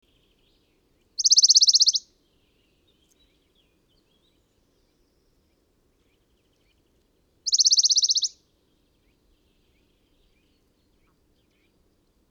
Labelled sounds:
Western Bonelli's Warbler (Phylloscopus bonelli)
- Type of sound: song
- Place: Revest-des-Brousses, Alpes-de-Haute-Provence, Provence-Alpes-Côte d'Azur, France
- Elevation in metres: 600
- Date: 2016-04-12 11:00